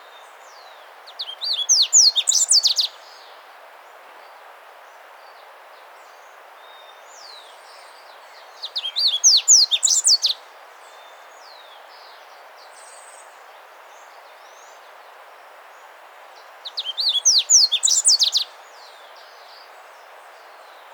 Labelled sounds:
Yellow-bellied Seedeater (Sporophila nigricollis)
- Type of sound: song
- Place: Ukuku Rural Lodge, Juntas, Ibague, Tolima, Colombia @ (4.5585, -75.3275), Colombia
- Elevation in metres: 1900
- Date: 2020-08-25 10:00